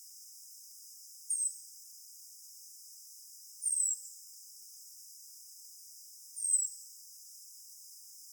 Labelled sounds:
European Robin (Erithacus rubecula)
- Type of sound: call
- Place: Genova, Città Metropolitana di Genova, Liguria, Italy
- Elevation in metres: 10
- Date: 2020-10-28 04:18